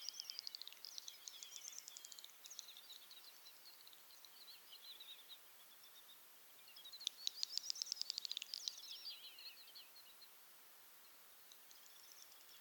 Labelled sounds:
Great Snipe (Gallinago media)
- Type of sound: song